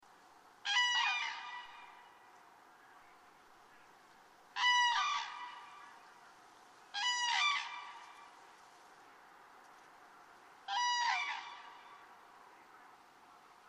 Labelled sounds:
Common Crane (Grus grus)
- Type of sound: call
- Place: Ryholm, Västergötland, Sweden
- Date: 2008-04-06
- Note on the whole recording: Calls from a breeding pair